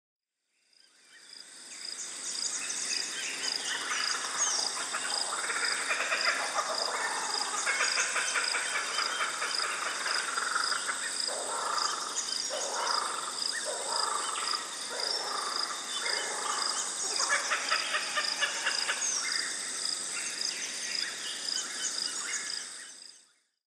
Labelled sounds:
Laughing Kookaburra (Dacelo novaeguineae)
- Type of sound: call, song
- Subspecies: novaeguineae
- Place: Koombooloomba, Tablelands Regional, Queensland, Australia
- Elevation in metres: 700
- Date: 2020-01-19 07:30